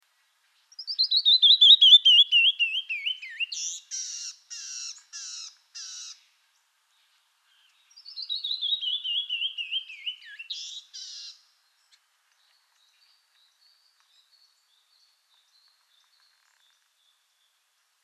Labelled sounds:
Canyon Wren (Catherpes mexicanus)
- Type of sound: song
- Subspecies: conspersus
- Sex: male
- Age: adult
- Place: Guadalupe Canyon, Peloncillo Mountains, Cochise County, Arizona, United States
- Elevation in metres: 1200
- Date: 2020-08-22 06:33
- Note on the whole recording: not seen; singing from shrubbery near a rocky slope